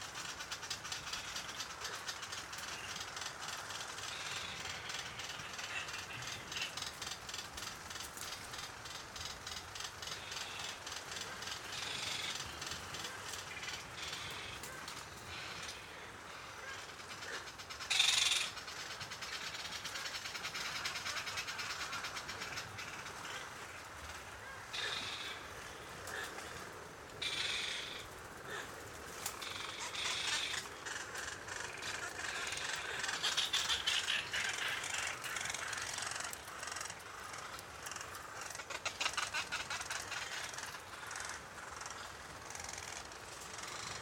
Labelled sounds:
Black Noddy (Anous minutus)
- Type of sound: call